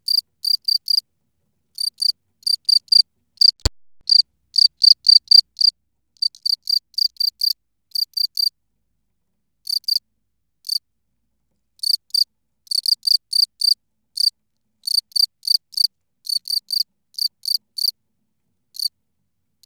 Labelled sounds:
Field Cricket (Gryllus campestris)
- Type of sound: courtship song